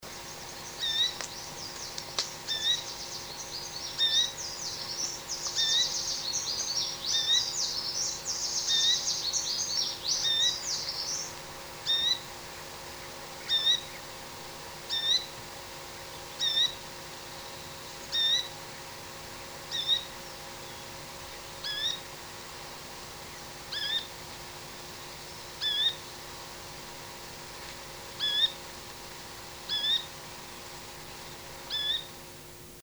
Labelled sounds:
Rufous Spinetail (Synallaxis unirufa)
- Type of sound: song
- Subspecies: ochrogaster
- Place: Huánuco: Carpish Tunnel, Peru
- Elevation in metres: 2760
- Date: 1983-08-09